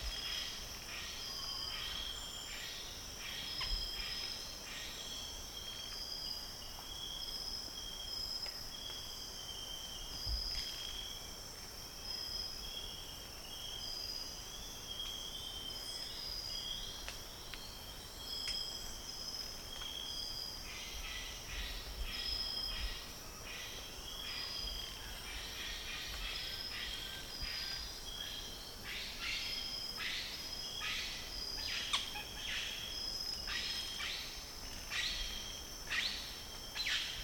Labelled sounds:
Olive-backed Foliage-gleaner (Automolus infuscatus)